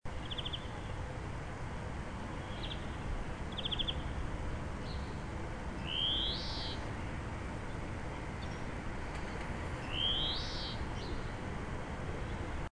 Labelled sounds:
European Greenfinch (Chloris chloris)
- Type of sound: song
- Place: Catania, Sicily, Italy
- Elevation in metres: 72
- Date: 2012-02-27 07:30